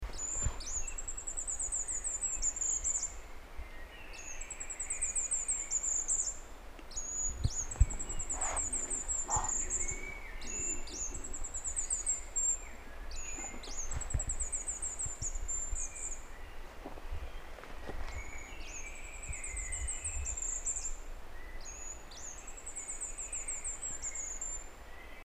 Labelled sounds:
Madeira Firecrest (Regulus madeirensis)
- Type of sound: song
- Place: Machico, Madeira, Madeira, Portugal
- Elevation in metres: 480
- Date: 2010-05-08 06:30